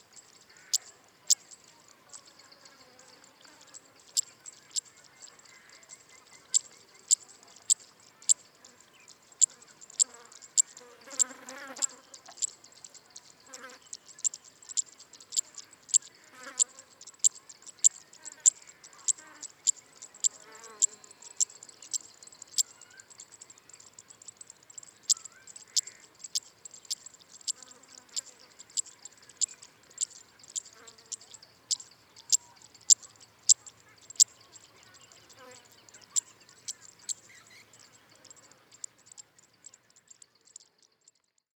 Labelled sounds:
Madagascar Cisticola (Cisticola cherina)
- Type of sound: song